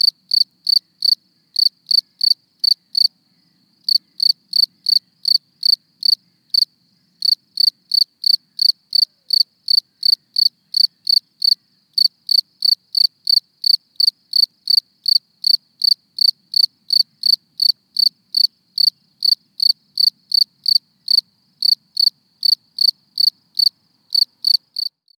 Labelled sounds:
Field Cricket (Gryllus campestris)
- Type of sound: calling song